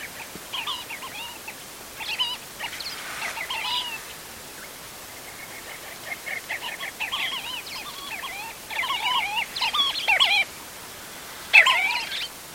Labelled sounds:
Namaqua Sandgrouse (Pterocles namaqua)
- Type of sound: call
- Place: Aberdeen Plain, Western District, Eastern Cape, South Africa
- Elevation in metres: 700
- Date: 2017-08-18 09:30